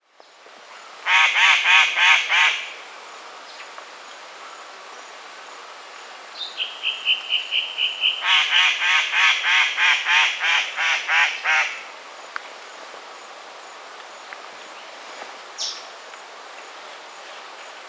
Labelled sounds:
Grey Treepie (Dendrocitta formosae)
- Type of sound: call
- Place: Doi Lang West Slope, Doi Pha Hom Pok National Park, Fang, Chiang Mai, Thailand
- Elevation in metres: 1700
- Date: 2019-02-23 17:01